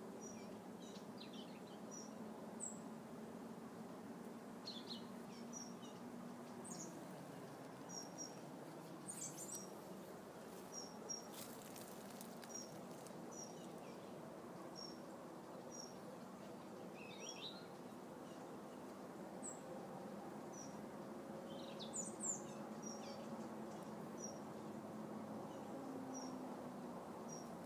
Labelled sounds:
Dunnock (Prunella modularis)
- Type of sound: call